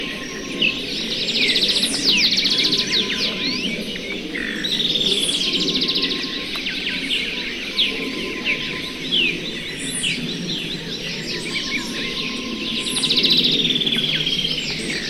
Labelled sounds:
Lesson's Seedeater (Sporophila bouvronides)
- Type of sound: song
- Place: Canoabo area, Carabobo, Venezuela
- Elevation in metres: 200
- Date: 1997-07-23 06:23
- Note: ID certainty 80%. (Archiv. tape 46 side A track 15 seq. A)